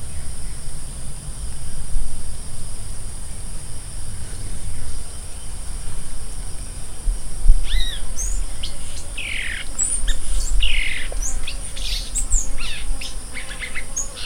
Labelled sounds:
Violaceous Euphonia (Euphonia violacea)
- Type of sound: song